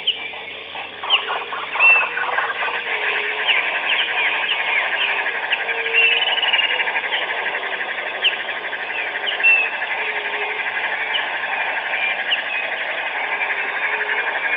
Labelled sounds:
Greater Ani (Crotophaga major)
- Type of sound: song